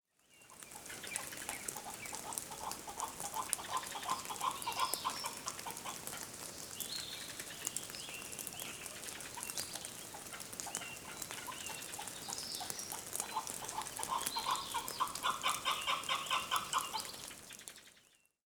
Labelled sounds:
Chukar Partridge (Alectoris chukar)
- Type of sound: song
- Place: Khakestar, Razavi Khorasan Province, Iran
- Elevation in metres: 2000
- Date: 2022-05-03 11:15